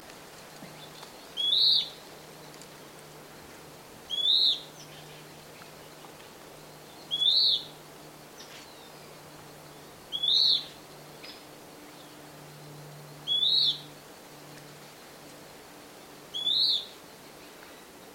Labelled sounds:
Western Wood Pewee (Contopus sordidulus)
- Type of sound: call
- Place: Shake Canyon, Los Angeles County, California, United States
- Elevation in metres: 1300
- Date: 2016-08-07 12:34